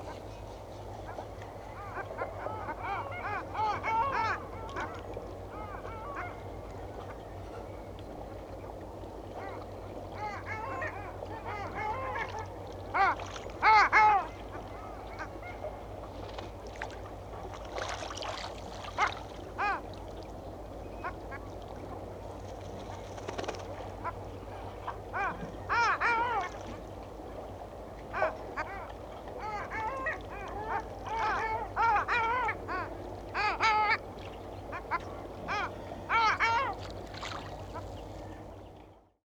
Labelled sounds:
Long-tailed Duck (Clangula hyemalis)
- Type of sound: song